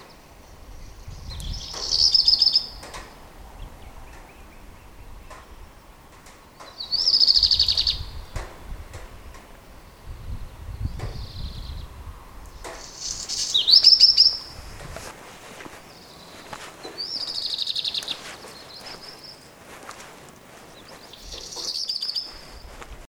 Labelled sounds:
Black Redstart (Phoenicurus ochruros)
- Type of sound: song